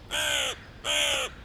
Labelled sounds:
Hooded Crow (Corvus cornix)
- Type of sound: call
- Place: Berlin-Kreuzberg, Mariannenplatz, Germany
- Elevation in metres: 40
- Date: 2023-06-01 06:16